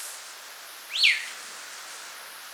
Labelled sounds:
Cinnamon-vented Piha (Lipaugus lanioides)
- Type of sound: call
- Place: Praia de Panaióca, Ilha Grande, Angra dos Reis, Rio de Janeiro, Brazil
- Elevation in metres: 155
- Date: 1997-06-13 14:10
- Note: DCB 166-16